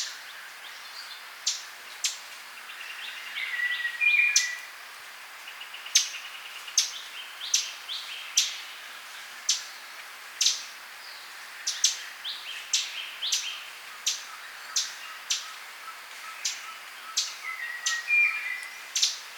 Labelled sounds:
Evergreen Forest Warbler (Bradypterus lopezi)
- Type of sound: song